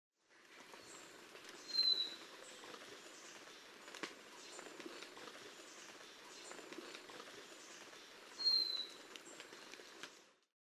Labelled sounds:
Hooded Antpitta (Grallaricula cucullata)
- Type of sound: song
- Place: Piedra del Amor, Huila, Colombia
- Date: 2021-11-16 05:30